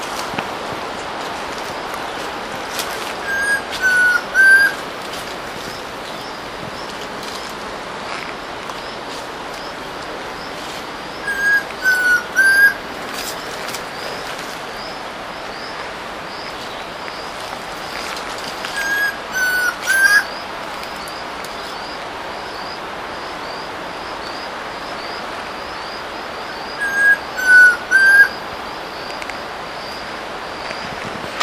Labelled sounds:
Chestnut-crowned Antpitta (Grallaria ruficapilla)
- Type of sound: song